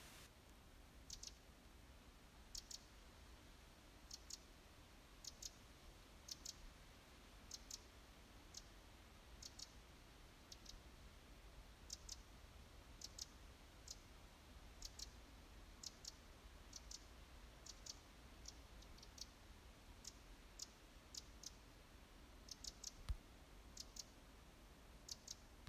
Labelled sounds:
Eurasian Wren (Troglodytes troglodytes)
- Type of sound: alarm call
- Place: Uppsala, Uppsala län, Sweden
- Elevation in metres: 40
- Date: 2019-09-13 18:45
- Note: 2 birds. W´ere triggered av eurasian pygmy owls song